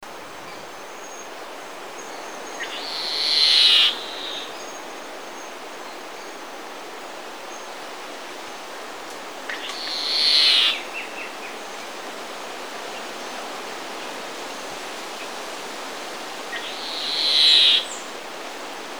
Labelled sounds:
Shining Flycatcher (Myiagra alecto)
- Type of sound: call
- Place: Merauke, Indonesia
- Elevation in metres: 1
- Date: 2019-08-29 17:10